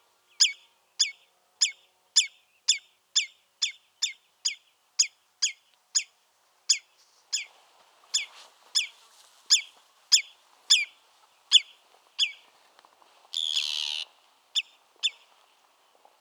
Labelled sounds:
Common Redshank (Tringa totanus)